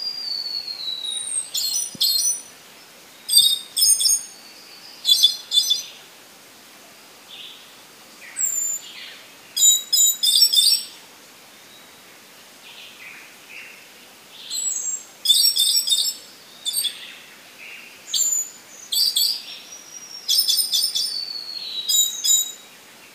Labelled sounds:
Blacksmith Thrush (Turdus subalaris)
- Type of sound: song